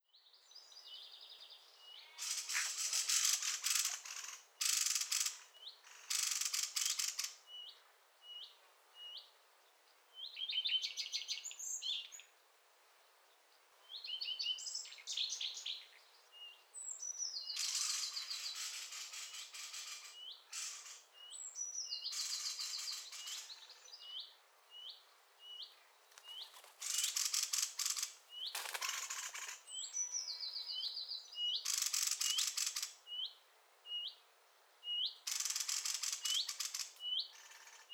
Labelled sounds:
Mistle Thrush (Turdus viscivorus)
- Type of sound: alarm call, flight call
- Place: Underhill Farm, Peak National Park, Staffordshire, England, United Kingdom
- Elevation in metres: 340
- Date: 2018-05-30 18:30
- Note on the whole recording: Pair defending territory against everything that goes near them, but esp Jackdaws. At about 29 seconds one crashes audibly into a tree